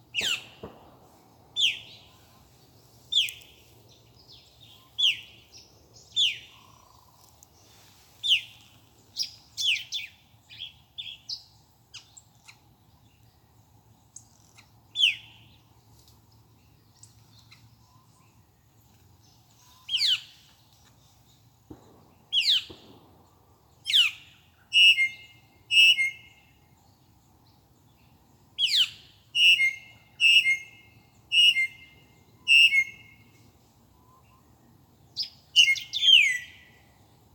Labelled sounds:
Australasian Figbird (Sphecotheres vieilloti)
- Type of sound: song